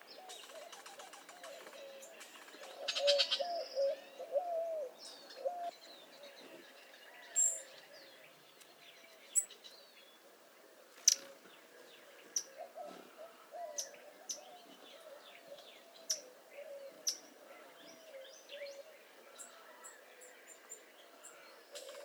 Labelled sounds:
Rivoli's Hummingbird (Eugenes fulgens)
- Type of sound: call, song
- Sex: male
- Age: adult
- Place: Portal, Arizona, United States
- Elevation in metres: 1400
- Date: 2020-05-30 06:11
- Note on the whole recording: adult male, perched in several spots under the canopy of an elm tree, about 8 m up; songs seem to start with one or two high notes at 7500 Hz, then the "song" or radio static chuffing (first after 0:13, though poor, better after 0:44 and a half dozen more times), the high notes new to me, the song very rarely heard; function entirely unclear--there did not seem to be an audience; intervals shortened at 0:19; 0:57 by 9 seconds, and 1:09 by 21 seconds